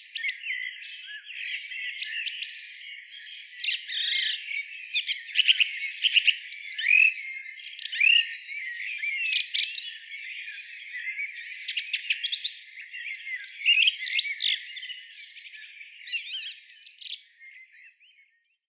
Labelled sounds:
Song Thrush (Turdus philomelos)
- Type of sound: song